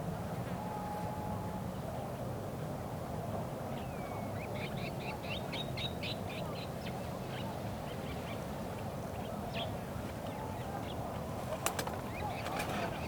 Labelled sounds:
Scissor-tailed Kite (Chelictinia riocourii)